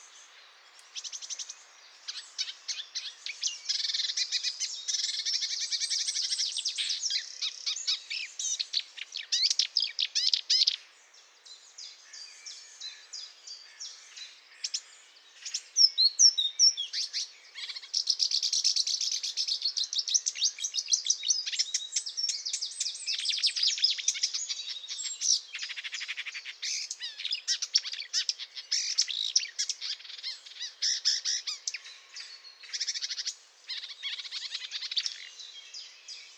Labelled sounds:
Marsh Warbler (Acrocephalus palustris)